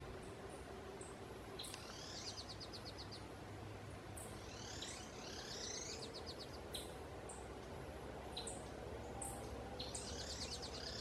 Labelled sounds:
Spot-breasted Wren (Pheugopedius maculipectus)
- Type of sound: song
- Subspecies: canobrunneus
- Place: Lago Sac Peten, finca HarmonyStation, Remate, Petén, Guatemala
- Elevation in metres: 120
- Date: 2016-10-16 09:30